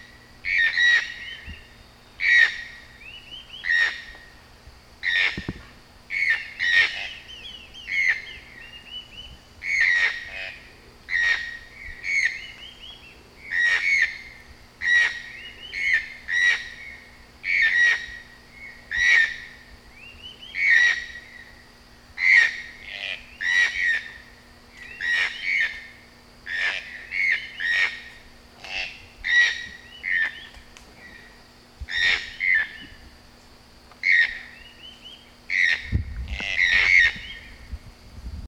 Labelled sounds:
Channel-billed Toucan (Ramphastos vitellinus)
- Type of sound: song